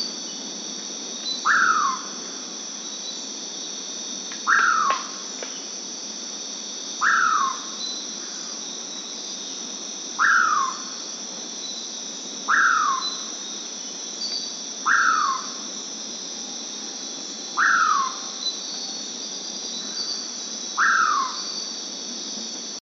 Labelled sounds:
Ocellated Poorwill (Nyctiphrynus ocellatus)
- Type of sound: song